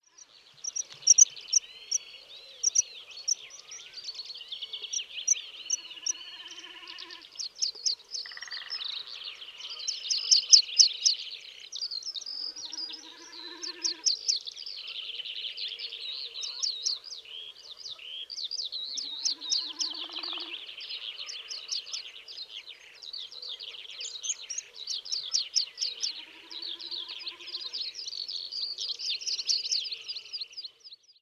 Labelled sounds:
Meadow Pipit (Anthus pratensis)
- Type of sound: call, song
- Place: Sandemar, Österhaninge, Södermanland, Sweden
- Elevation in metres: 10
- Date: 2020-03-28 06:14
- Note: Recorded: General observations: Pasture close to a sea bay. Meadow pipit sits on the branch of a dead oak tree, calling and singing. Other distinguishable species: Sound classification and rendering: Svensson, Mullarney and Zetterström, 2009, Collins Bird Guide, Second Edition, HarperCollinsPublishers Recording equipment: Dodotronic Hi-sound Stereo AOL Parabolic Microphone, Zoom H5 Recorder